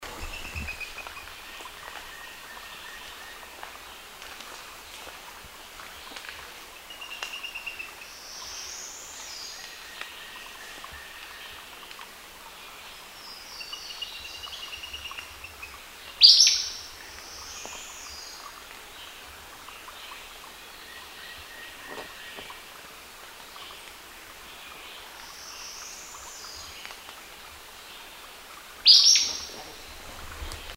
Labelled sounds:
Acadian Flycatcher (Empidonax virescens)
- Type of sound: call, song
- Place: United States Schoolhouse Gap Trail, Great Smoky Mountains National Park, Tennessee, United States
- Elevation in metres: 500
- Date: 2012-06-04